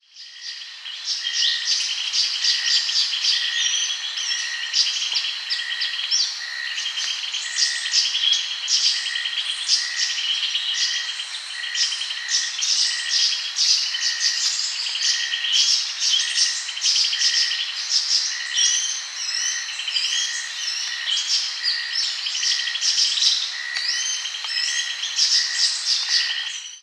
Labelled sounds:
Streaked Bulbul (Ixos malaccensis)
- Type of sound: alarm call
- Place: Kubah National Park, nr Park HQ, Sarawak, Malaysia
- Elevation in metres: 180
- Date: 2009-11-29 09:30
- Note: One bird taken by a Japanese Sparrowhawk